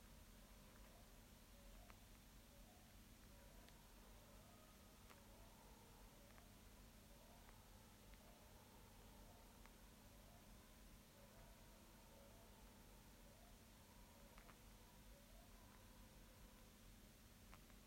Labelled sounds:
Brown Hawk-Owl (Ninox scutulata)
- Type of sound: call
- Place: Pinjore, Panchkula, Haryana, India
- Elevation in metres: 550
- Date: 2020-03-31 04:00